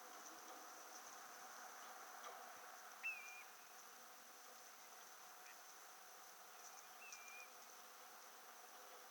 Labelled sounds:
Grey Plover (Pluvialis squatarola)
- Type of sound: flight call
- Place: Tacumshin Lake (East End), County Wexford, Ireland
- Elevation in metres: 0
- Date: 2024-01-08 02:00